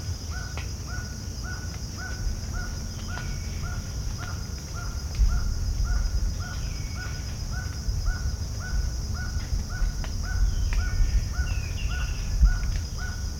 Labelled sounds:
Crimson-rumped Toucanet (Aulacorhynchus haematopygus)
- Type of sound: song